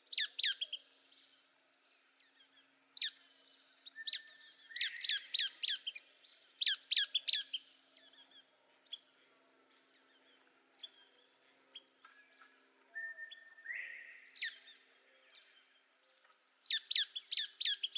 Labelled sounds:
Brown-headed Nuthatch (Sitta pusilla)
- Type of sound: call